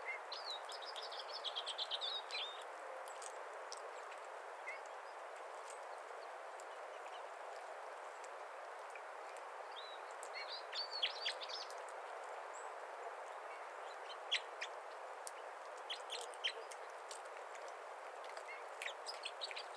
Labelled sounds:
Two-barred Crossbill (Loxia leucoptera)
- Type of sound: song